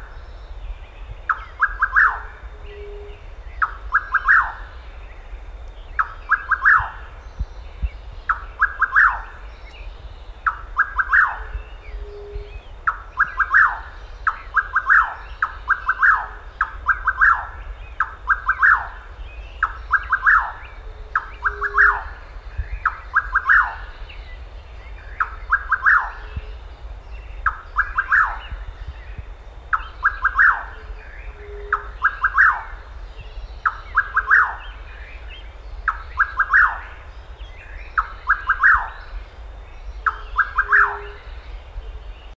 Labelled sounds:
Rufous Nightjar (Antrostomus rufus)
- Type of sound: song